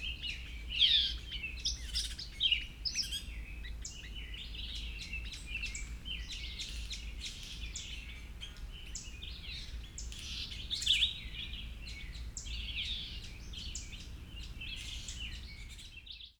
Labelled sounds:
Red-eyed Vireo (Vireo olivaceus)